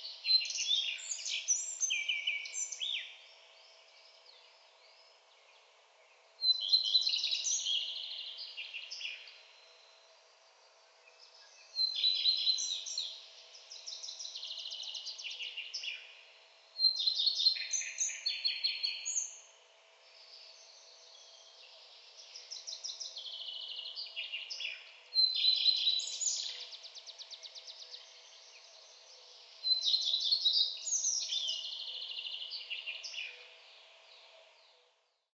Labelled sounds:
Common Redstart (Phoenicurus phoenicurus)
- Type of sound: song